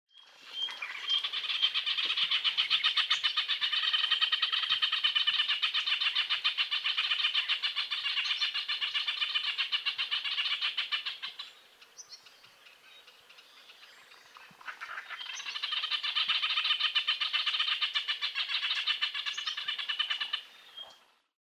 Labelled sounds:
Northern Brownbul (Phyllastrephus strepitans)
- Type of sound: song
- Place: Negele - Yabello road, Ethiopia
- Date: 2015-12-14 12:00